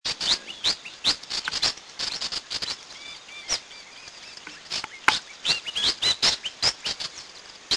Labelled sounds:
Red-faced Cisticola (Cisticola erythrops)
- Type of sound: song
- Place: Kibungo area, Rwanda
- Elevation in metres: 1450
- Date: 2010-01-10 08:00